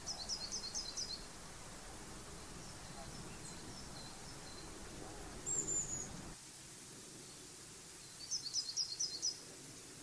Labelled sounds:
Coal Tit (Periparus ater)